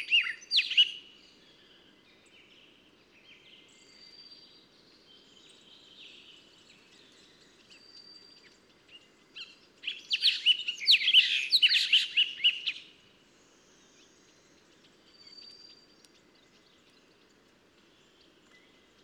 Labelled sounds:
Bronzed Drongo (Dicrurus aeneus)
- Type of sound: song